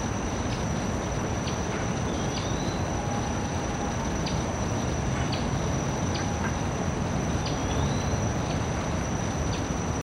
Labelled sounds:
Kentucky Warbler (Geothlypis formosa)
- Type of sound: alarm call